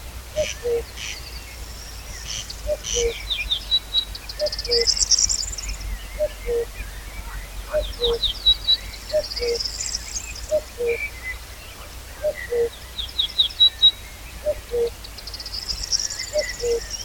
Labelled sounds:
Common Cuckoo (Cuculus canorus)
- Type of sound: song